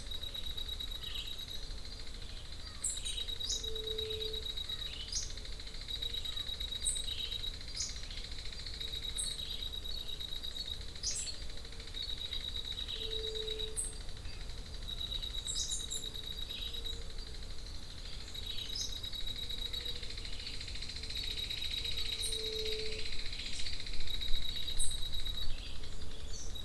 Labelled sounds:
Olivaceous Woodcreeper (Sittasomus griseicapillus)
- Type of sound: rattle
- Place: Botucatu, São Paulo, Brazil
- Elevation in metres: 850
- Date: 2018-11-10 09:00